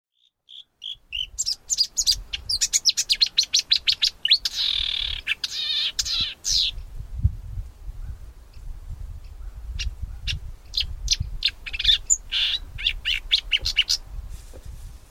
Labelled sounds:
Marsh Warbler (Acrocephalus palustris)
- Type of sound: song
- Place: Portogruaro, Venice, Veneto, Italy
- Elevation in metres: 0
- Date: 2014-06-25 19:30